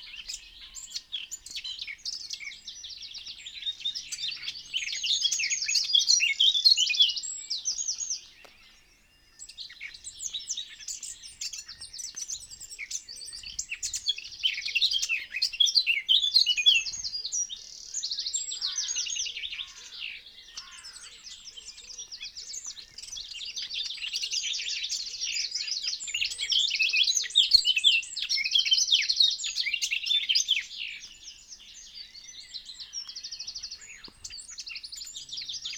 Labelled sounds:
Eurasian Blackcap (Sylvia atricapilla)
- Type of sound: song